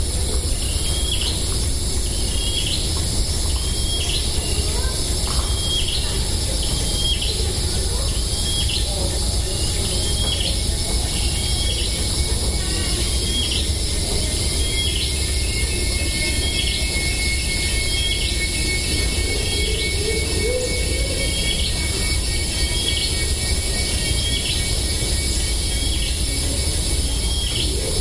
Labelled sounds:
Ashy Tailorbird (Orthotomus ruficeps)
- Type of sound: song
- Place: Rainforest Discovery Center, Sepilok, Sabah, Borneo, Malaysia
- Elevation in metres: 20
- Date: 2012-11-17 10:15
- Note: From canopy walkway at RDC. Peoples´ voices in background